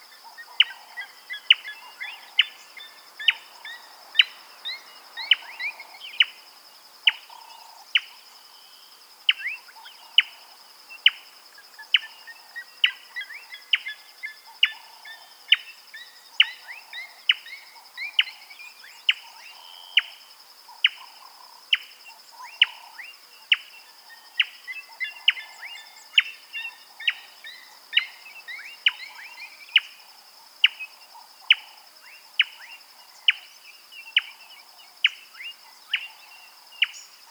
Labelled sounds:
Grey Wren-Warbler (Calamonastes simplex)
- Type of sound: call